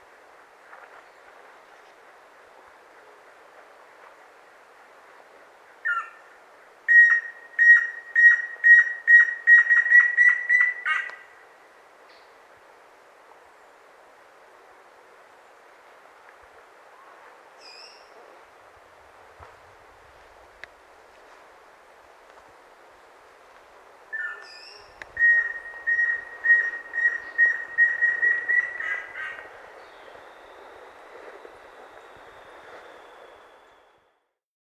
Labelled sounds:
Chestnut-naped Antpitta (Grallaria nuchalis)
- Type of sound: song